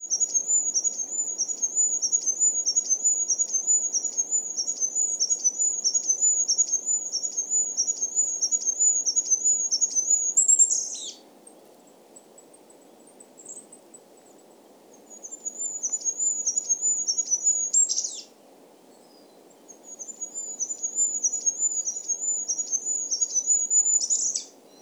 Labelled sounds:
Goldcrest (Regulus regulus)
- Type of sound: song
- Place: Bäcksjön, Umeå, Västerbottens län, Sweden
- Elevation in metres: 70
- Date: 2017-05-11 09:00